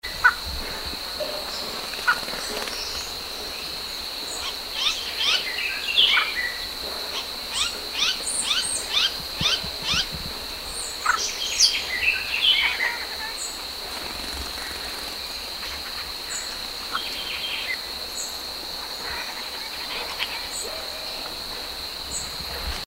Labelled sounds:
Western Greenbul (Arizelocichla tephrolaema)
- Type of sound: call
- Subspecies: bamendae
- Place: Mount Oku, Bamenda Highlands, Cameroon
- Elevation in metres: 2300
- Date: 2012-04-05
- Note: several birds moving through the understory